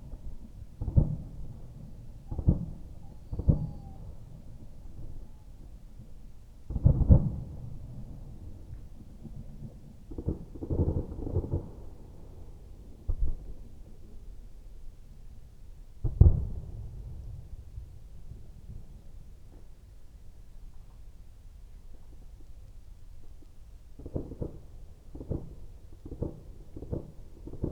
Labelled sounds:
Tawny Owl (Strix aluco)
- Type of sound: call